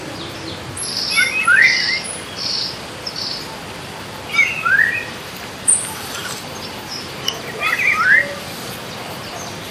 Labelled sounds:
Rufous-bellied Thrush (Turdus rufiventris)
- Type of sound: call
- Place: Aparecida de Goiânia, Viveiro Madeira Real, Goiás, Brazil
- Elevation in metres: 750
- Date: 2022-03-05 6:08